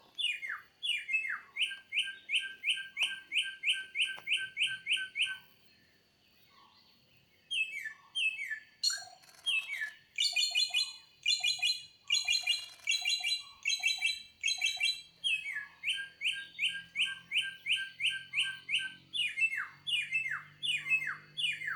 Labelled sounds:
Bare-throated Whistler (Pachycephala nudigula)
- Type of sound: song